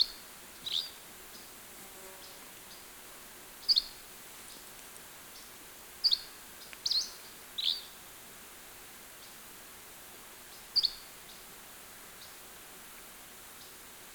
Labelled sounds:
American Dusky Flycatcher (Empidonax oberholseri)
- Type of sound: song